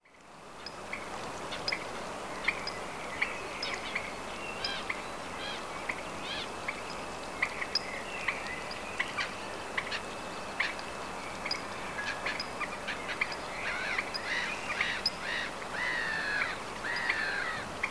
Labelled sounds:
Common Moorhen (Gallinula chloropus)
- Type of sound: alarm call
- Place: Suomenoja, Espoo, Uusimaa, Finland
- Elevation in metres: 0
- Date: 2018-07-04 14:10